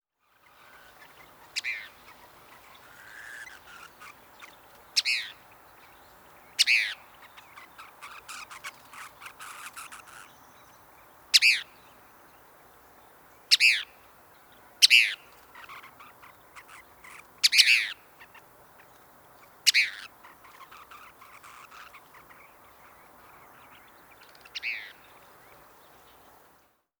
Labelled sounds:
Cassin's Kingbird (Tyrannus vociferans)
- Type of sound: call
- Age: adult
- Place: Bird and Butterfly Garden, Tijuana River Valley Regional Park, San Diego Co, California, United States
- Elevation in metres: 10
- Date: 2022-10-23 08:28
- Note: two on wire